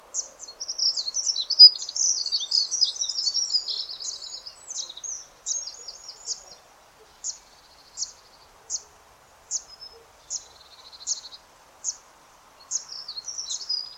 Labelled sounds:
Dunnock (Prunella modularis)
- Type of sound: song
- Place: Pinhal da Gelfa (near Vila Praia de Âncora), Caminha, Viana do Castelo, Portugal
- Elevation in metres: 10
- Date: 2024-04-21 10:45